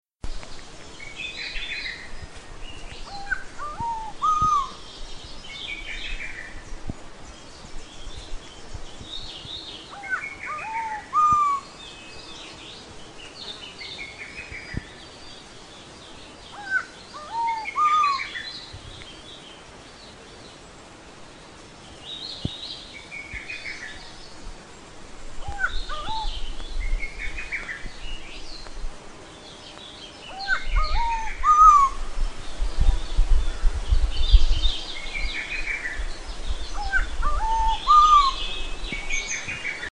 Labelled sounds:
Spotted Laughingthrush (Ianthocincla ocellata)
- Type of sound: song
- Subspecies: artemisiae
- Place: Leshan Shi, Sichuan Sheng, China
- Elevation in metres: 1900
- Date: 2013-06-17 17:00